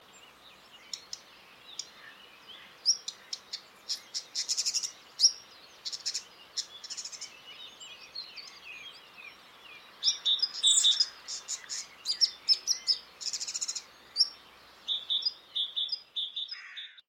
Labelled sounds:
Black Redstart (Phoenicurus ochruros)
- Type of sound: call
- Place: Poitiers, Vienne, Nouvelle-Aquitaine, France
- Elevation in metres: 100
- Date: 2020-03-23 07:00